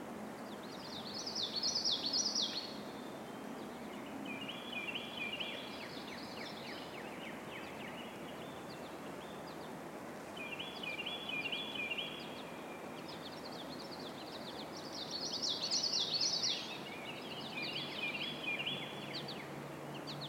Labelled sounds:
Common Yellowthroat (Geothlypis trichas)
- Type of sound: song